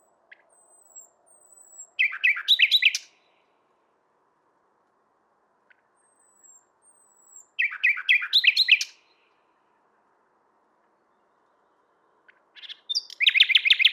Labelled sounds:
Common Nightingale (Luscinia megarhynchos)
- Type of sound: song